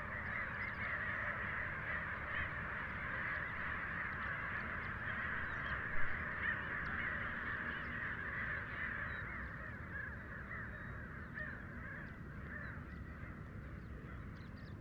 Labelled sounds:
Pin-tailed Sandgrouse (Pterocles alchata)
- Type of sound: flight call